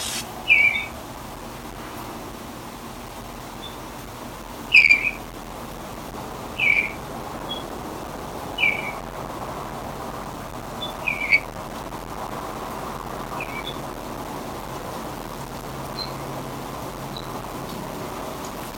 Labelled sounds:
Eastern Bluebird (Sialia sialis)
- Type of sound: call
- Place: Hassayampa River Preserve, Wickenburg, Maricopa County, Arizona, United States
- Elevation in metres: 600
- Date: 2017-12-29 14:00